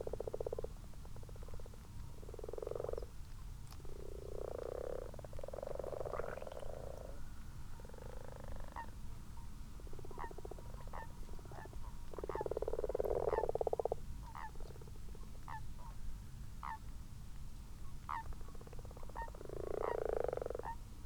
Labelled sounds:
Common Frog (Rana temporaria)
- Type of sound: advertisement call